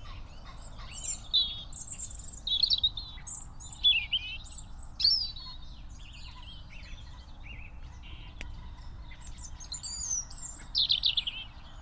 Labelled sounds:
European Robin (Erithacus rubecula)
- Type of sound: song